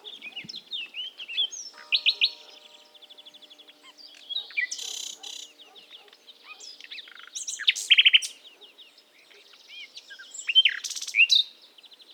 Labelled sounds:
Common Nightingale (Luscinia megarhynchos)
- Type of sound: song
- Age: adult
- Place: Ervedal, Avis, Portalegre, Portugal
- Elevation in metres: 200
- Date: 2022-05-15 07:30
- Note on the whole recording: There is a secong Common Nightingale singing in the back. Editing: High-pass filter, some amplification. Recorder: Olympus LS-12 Microphone: Sennheiser MKE 600 shotgun